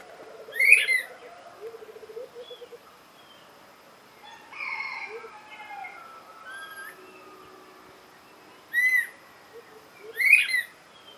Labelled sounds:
Brown-crested Flycatcher (Myiarchus tyrannulus)
- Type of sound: song
- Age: adult
- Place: Reserva do Setor Sítio de Recreio Caraíbas-Goiânia, Goiás, Brazil
- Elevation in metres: 750
- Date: 2020-10-05 5:29